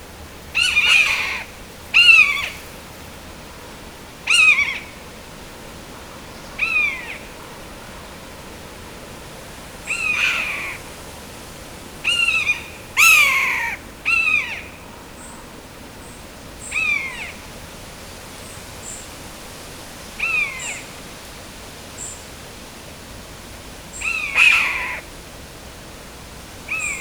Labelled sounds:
Common Buzzard (Buteo buteo)
- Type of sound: alarm call